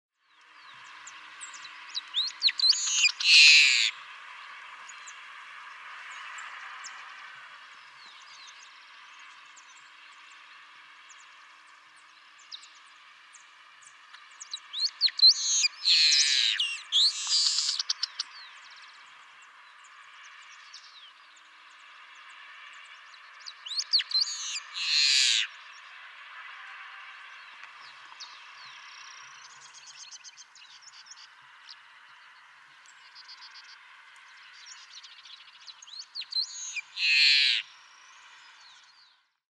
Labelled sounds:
Long-tailed Meadowlark (Leistes loyca)
- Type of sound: song
- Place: El Condor, Pampa de Achala, Córdoba, Argentina
- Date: 2013-10-26 07:00